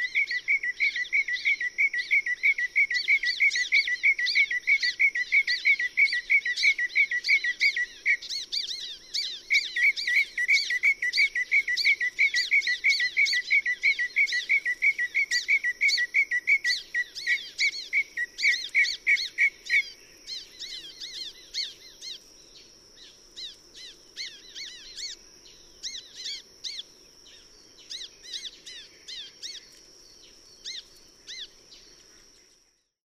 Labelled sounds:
Black-throated Apalis (Apalis jacksoni)
- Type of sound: song